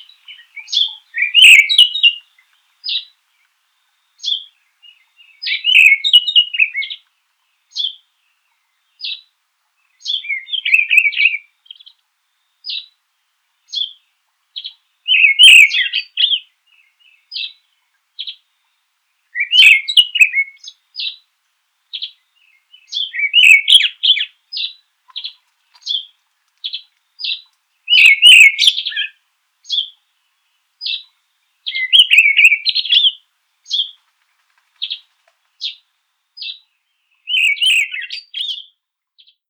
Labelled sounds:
Karoo Thrush (Turdus smithi)
- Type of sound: call